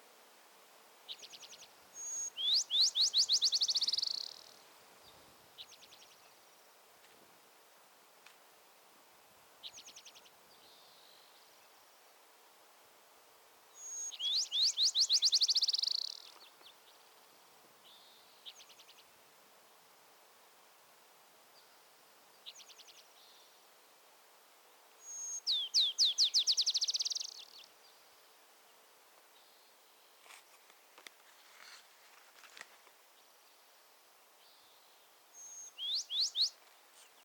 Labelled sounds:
Black-chinned Sparrow (Spizella atrogularis)
- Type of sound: song